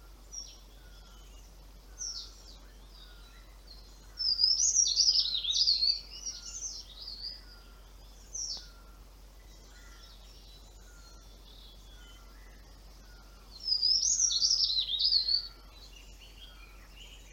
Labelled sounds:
Scaly-breasted Cupwing (Pnoepyga albiventer)
- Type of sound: song